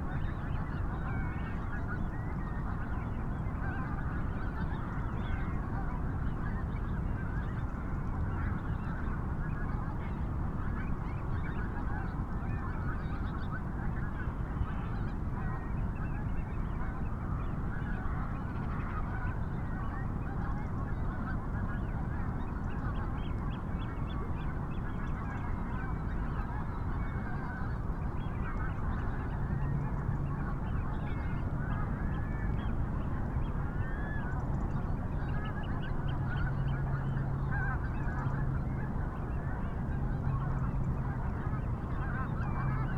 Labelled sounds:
Pink-footed Goose (Anser brachyrhynchus)